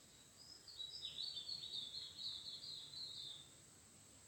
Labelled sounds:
Silvereye (Zosterops lateralis)
- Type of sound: song
- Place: Black Mountain Road, Kuranda, Australia
- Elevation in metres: 340
- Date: 2019-12-29 17:44